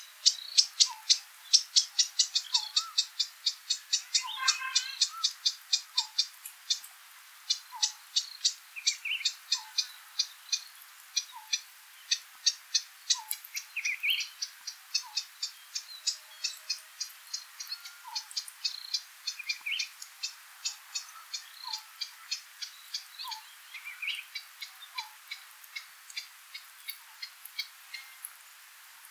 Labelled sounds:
Lanceolated Warbler (Locustella lanceolata)
- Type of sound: call
- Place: Nong Sarai, Pak Chong District, Nakhon Ratchasima, Thailand
- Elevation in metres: 440
- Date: 2024-01-03 08:34